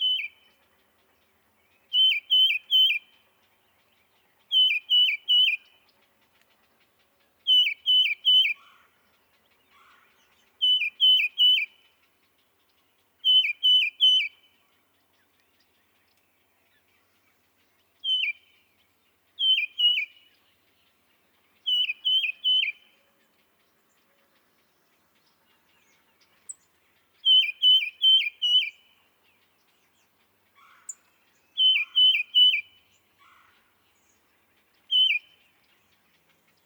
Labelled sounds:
Tufted Titmouse (Baeolophus bicolor)